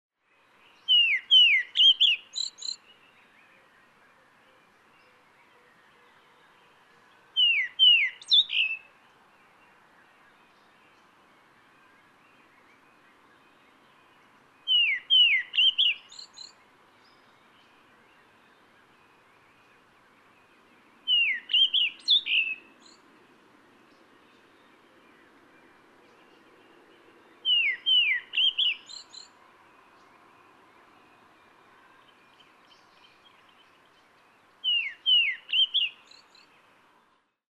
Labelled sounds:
Kurrichane Thrush (Turdus libonyana)
- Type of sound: song
- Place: Mutanda Nature Lodge, North-Western province, Zambia
- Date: 2019-09-16 06:30